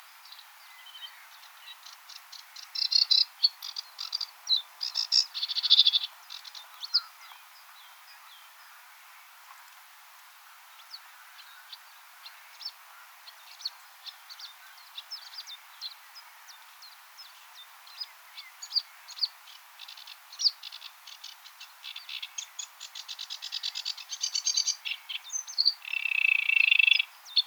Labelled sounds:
Sedge Warbler (Acrocephalus schoenobaenus)
- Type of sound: song
- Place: Brandenburg (near Havelsee), Brandenburg, Germany
- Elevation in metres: 30
- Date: 2017-04-09 16:30